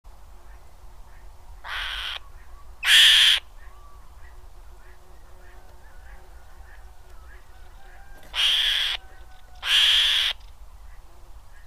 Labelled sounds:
Black-winged Kite (Elanus caeruleus)
- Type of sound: call, flight call
- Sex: female, male
- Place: espartinas, sevilla, andalucía, Spain
- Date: 2017-01-13
- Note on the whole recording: Grabación realizada en una finca de olivar avandonada con una gran población de roedores. Esta zona se encuentra muy cerca del pueblo y la gente va allí a pasear y sacar sus mascotas. los audios se han extraído colocando grabadoras en sus atalayas de cortejo donde la pareja copula y el macho ofrece presas a la hembra